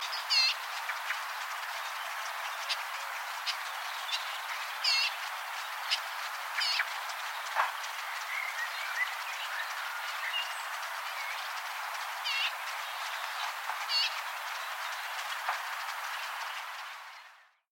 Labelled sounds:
Garden Warbler (Sylvia borin)
- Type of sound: call
- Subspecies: borin
- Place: Müntschemier, Erlach, Bern, Switzerland
- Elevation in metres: 460
- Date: 2017-07-08 07:00
- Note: most likely the call of a juvenile bird